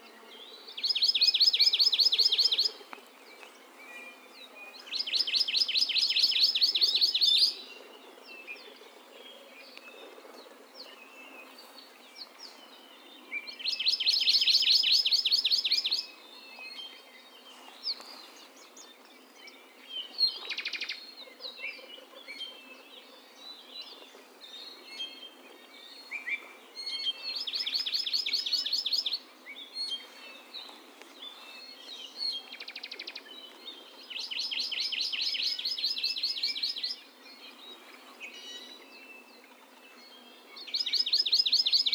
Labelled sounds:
Hawaii Amakihi (Chlorodrepanis virens)
- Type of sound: song